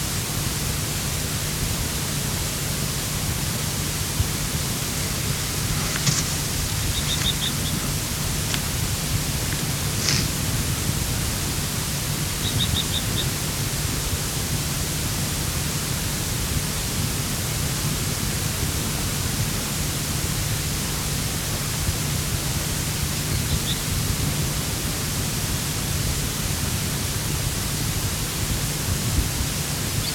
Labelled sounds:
Vilcabamba Tapaculo (Scytalopus urubambae)